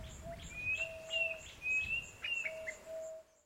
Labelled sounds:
Klaas's Cuckoo (Chrysococcyx klaas)
- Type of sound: song
- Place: Dômes de Fabedougou, Comoé, Burkina Faso
- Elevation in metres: 340
- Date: 2017-07-02 09:00